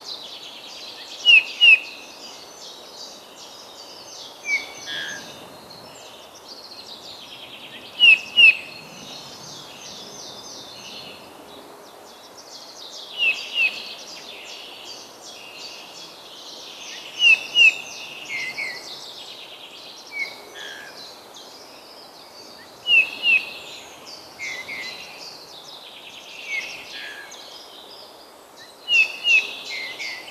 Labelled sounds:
Eurasian Bullfinch (Pyrrhula pyrrhula)
- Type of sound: call, song
- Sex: male
- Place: Siebentischwald, Augsburg, Bavarian Swabia, Bavaria, Germany
- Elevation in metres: 500
- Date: 2014-03-25 09:30